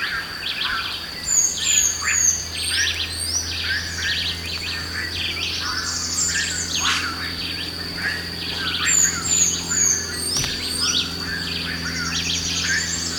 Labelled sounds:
Chestnut-headed Tanager (Thlypopsis pyrrhocoma)
- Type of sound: song